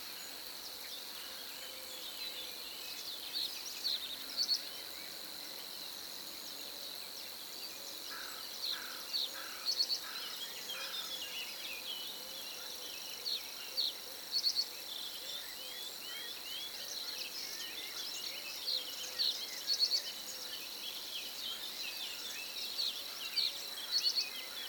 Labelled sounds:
Savi's Warbler (Locustella luscinioides)